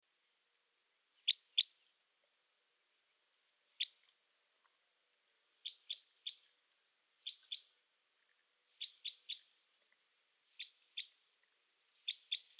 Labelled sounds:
Red Crossbill (Loxia curvirostra)
- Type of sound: call
- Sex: female
- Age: adult
- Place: Cape Nanhui, China
- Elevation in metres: 0
- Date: 2023-10-21 09:51